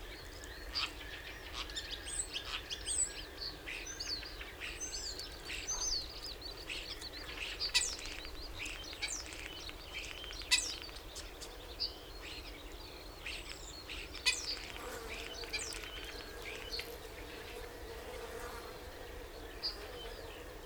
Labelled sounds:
Common Starling (Sturnus vulgaris)
- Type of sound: song